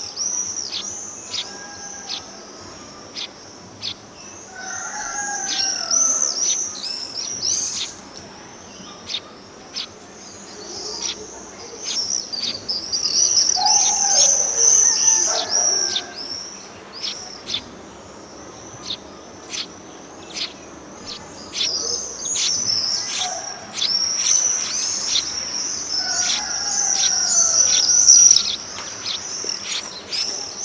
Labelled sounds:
Common Swift (Apus apus)
- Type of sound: flight call